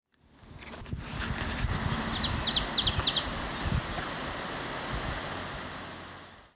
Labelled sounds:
MacGillivray's Warbler (Geothlypis tolmiei)
- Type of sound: song
- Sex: male
- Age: adult
- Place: Endovalley in RMNP, Larimer Cty, Colorado, United States
- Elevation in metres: 2600
- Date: 2021-07-13 11:08
- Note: Bird skulking in 8 foot tall willows